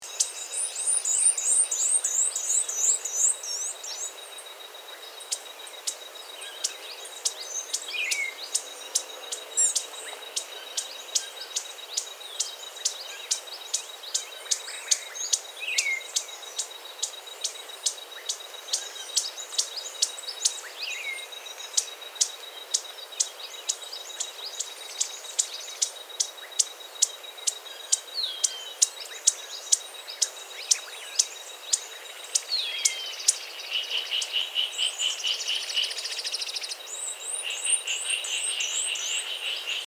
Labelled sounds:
Black-headed Tanager (Stilpnia cyanoptera)
- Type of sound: song
- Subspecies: cyanoptera
- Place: RNA Hormiguero de Torcoroma, Ocaña, Norte de Santander, Colombia
- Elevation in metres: 1650
- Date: 2008-08-03 09:45